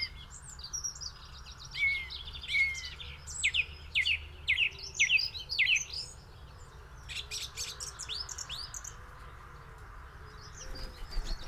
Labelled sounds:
Song Thrush (Turdus philomelos)
- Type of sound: song